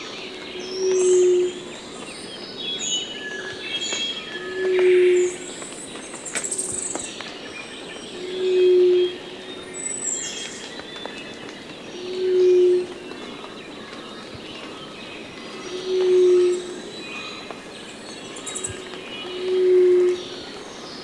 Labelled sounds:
White-faced Quail-Dove (Zentrygon albifacies)
- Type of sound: song
- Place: Valle Nacional road, Oaxaca, Mexico
- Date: 2003-04-16 07:30
- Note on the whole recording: ID certainty 90%. (Archiv. tape 167 side B track 47 seq. A)